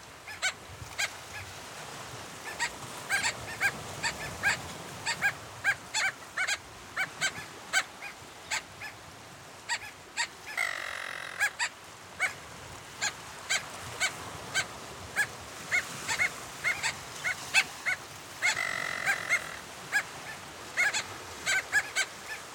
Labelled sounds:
Bridled Tern (Onychoprion anaethetus)
- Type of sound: call